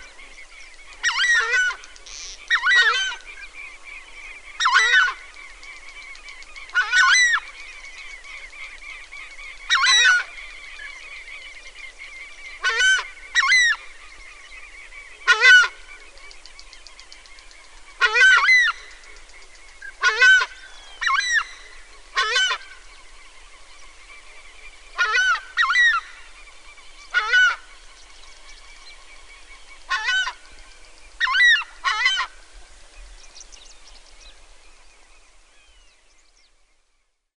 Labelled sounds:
Southern Screamer (Chauna torquata)
- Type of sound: song